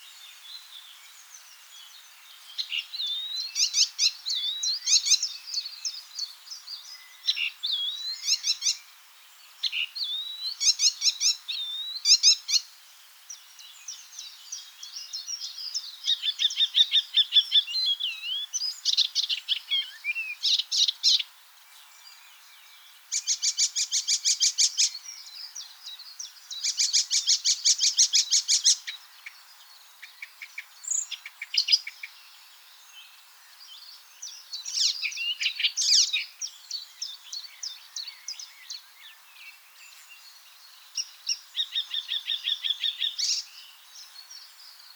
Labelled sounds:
Icterine Warbler (Hippolais icterina)